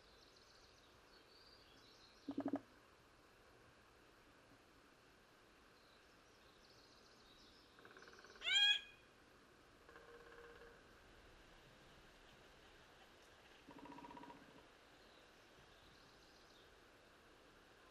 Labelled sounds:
Acorn Woodpecker (Melanerpes formicivorus)